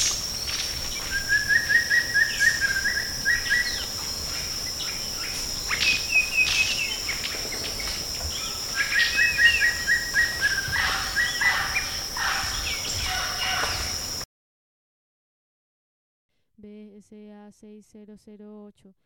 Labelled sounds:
Wing-barred Piprites (Piprites chloris)